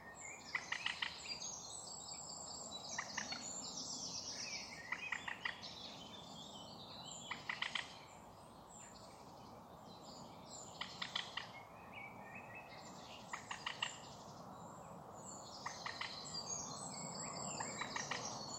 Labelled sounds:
Common Moorhen (Gallinula chloropus)
- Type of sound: alarm call